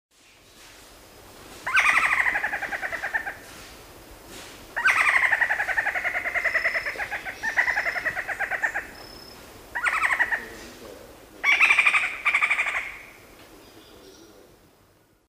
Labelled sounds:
Golden-headed Quetzal (Pharomachrus auriceps)
- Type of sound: alarm call, call, agitated alarm calls, take-off call
- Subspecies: auriceps
- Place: Cotopaxi: Las Palmas-La Chala, Ecuador
- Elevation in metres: 1700